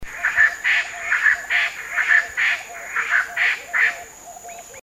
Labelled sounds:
Ahanta Spurfowl (Pternistis ahantensis)
- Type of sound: song
- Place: Abuko Nature Reserve, Gambia
- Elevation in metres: 30
- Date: 2008-11-16 10:13